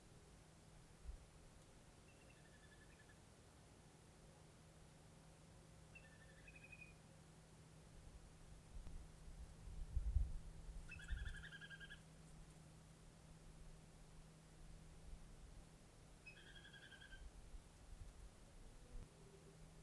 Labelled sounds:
Eurasian Whimbrel (Numenius phaeopus)
- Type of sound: nocturnal flight call
- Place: Great Britain (near Ulverston), Cumbria, England, United Kingdom
- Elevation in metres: 20
- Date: 2021-05-09 01:23